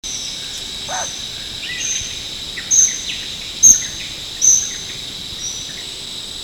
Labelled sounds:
Oriental Dwarf Kingfisher (Ceyx erithaca)
- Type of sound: flight call
- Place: Rainforest Discovery Centre, Sepilok, Malaysia
- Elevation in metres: 30
- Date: 1982-12-05 13:00